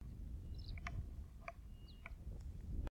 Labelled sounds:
Arabian Lark (Eremalauda eremodites)
- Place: AlUla, Al Madinah Province, Saudi Arabia
- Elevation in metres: 950
- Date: 2020-12-31 09:00
- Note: Encountered a flock of 35+ birds at this location. Mostly recorded calls and some faint singing. This call ("purr-YIP") might be the alarm call as it was given by birds just as they were taking off as we approached. The first call is the "PRRT" flight call